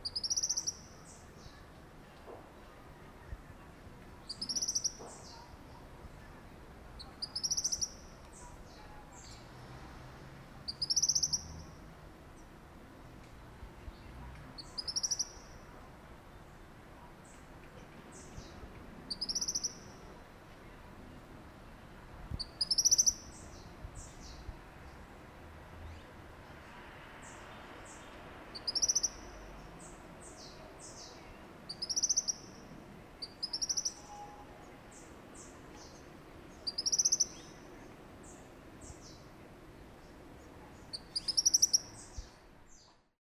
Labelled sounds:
Tropical Kingbird (Tyrannus melancholicus)
- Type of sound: song